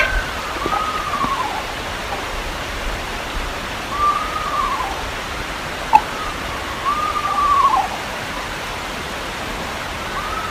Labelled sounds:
Eastern Screech Owl (Megascops asio)
- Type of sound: song